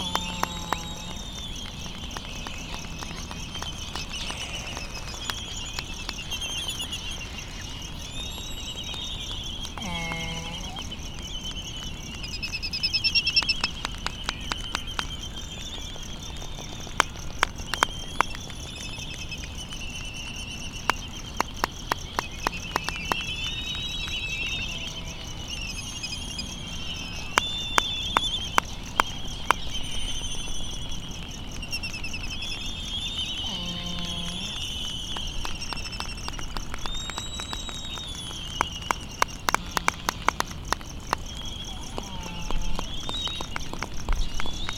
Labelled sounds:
Laysan Albatross (Phoebastria immutabilis)